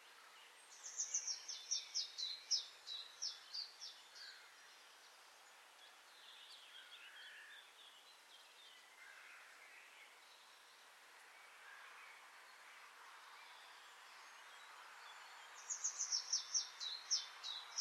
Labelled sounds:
Willow Warbler (Phylloscopus trochilus)
- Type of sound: song